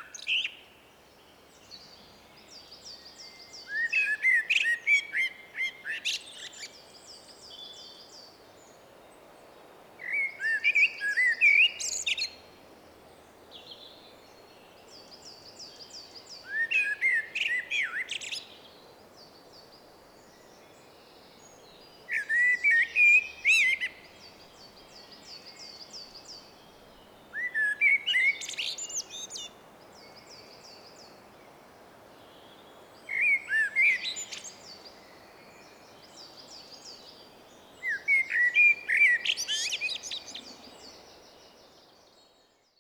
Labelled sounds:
Common Blackbird (Turdus merula)
- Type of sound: song